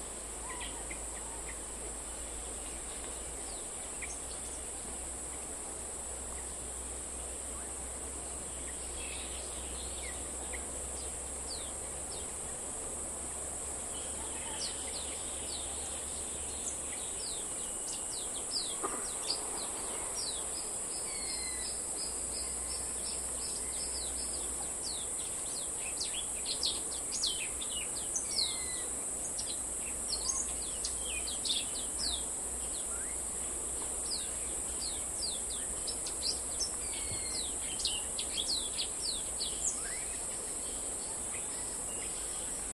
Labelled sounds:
Mayotte White-eye (Zosterops mayottensis)
- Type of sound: call